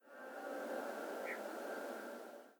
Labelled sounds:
Little Bittern (Ixobrychus minutus)
- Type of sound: flight call, nocturnal flight call
- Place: Tychy Hetmańska (near Tychy), Tychy, śląskie, Poland
- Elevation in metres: 260
- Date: 2020-05-19 03:03